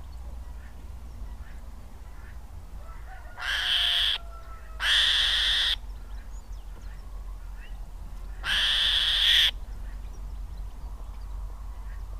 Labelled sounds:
Black-winged Kite (Elanus caeruleus)